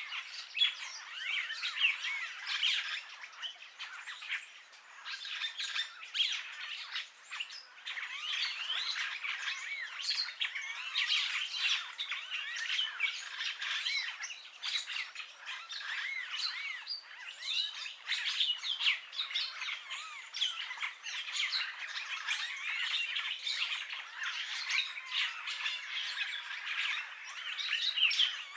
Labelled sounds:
Purple Starling (Lamprotornis purpureus)
- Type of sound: call